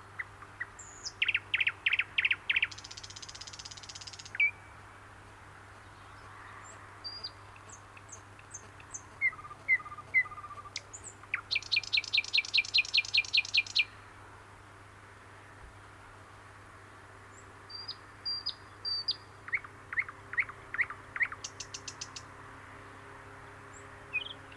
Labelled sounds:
Thrush Nightingale (Luscinia luscinia)
- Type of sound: song